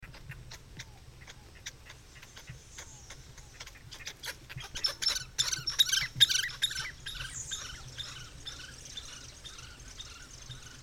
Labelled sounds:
Groove-billed Ani (Crotophaga sulcirostris)
- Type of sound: call
- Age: adult
- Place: Rancho Tierra Colorada, Mexico
- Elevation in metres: 800
- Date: 2021-09-21 08:00